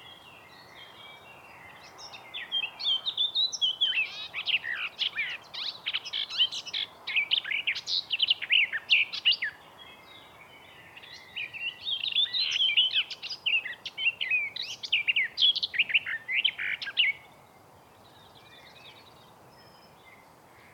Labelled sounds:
Garden Warbler (Sylvia borin)
- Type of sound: song